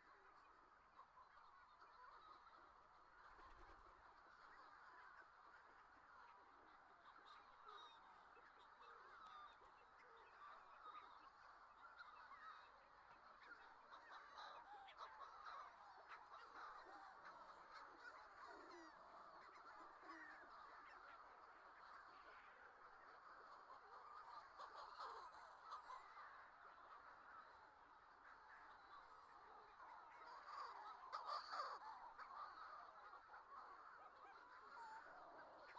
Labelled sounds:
Manx Shearwater (Puffinus puffinus)